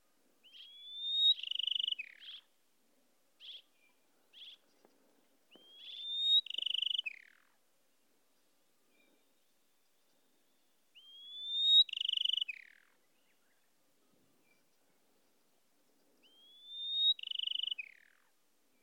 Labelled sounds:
African Rock Pipit (Anthus crenatus)
- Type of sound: song
- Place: Twistkraal, Middelburg, Eastern Cape, South Africa
- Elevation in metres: 1622
- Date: 2017-01-01 08:00